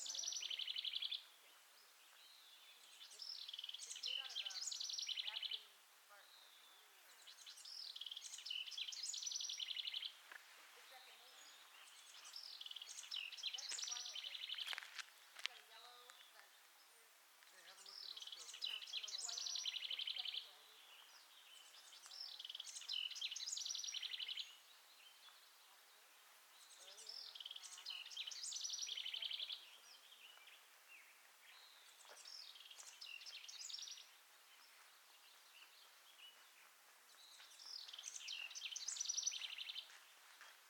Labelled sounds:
House Wren (Troglodytes aedon)
- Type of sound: song